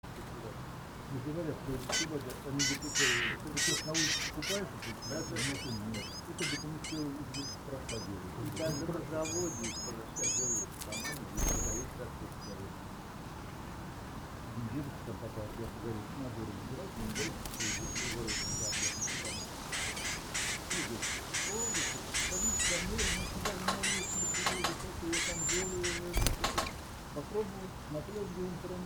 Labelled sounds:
Lesser Whitethroat (Curruca curruca)
- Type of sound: begging call, call
- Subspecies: curruca
- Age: juvenile
- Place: Viktoriya, gorod Cheboksary, Chuvashia, Russian Federation
- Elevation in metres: 120
- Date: 2019-05-30 08:30